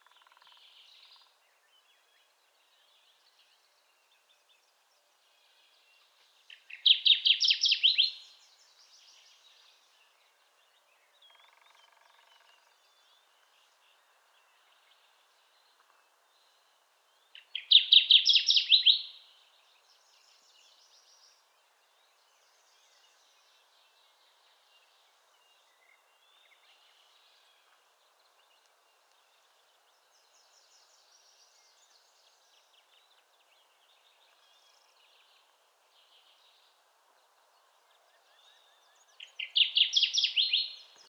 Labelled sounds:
Kirtland's Warbler (Setophaga kirtlandii)
- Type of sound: song